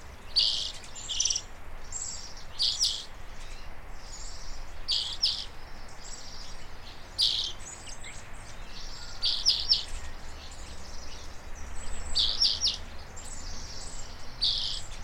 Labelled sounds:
Spotted Towhee (Pipilo maculatus)
- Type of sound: jumbled song